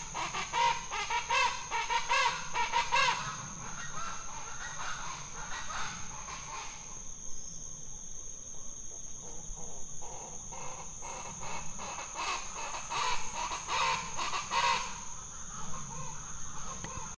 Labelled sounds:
Chestnut-winged Chachalaca (Ortalis garrula)